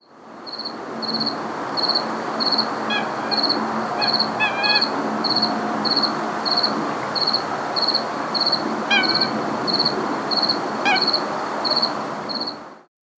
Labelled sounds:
Eurasian Coot (Fulica atra)
- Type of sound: flight call
- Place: Hägendorf, Olten, Solothurn, Switzerland
- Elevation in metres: 500
- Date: 2017-05-11 21:40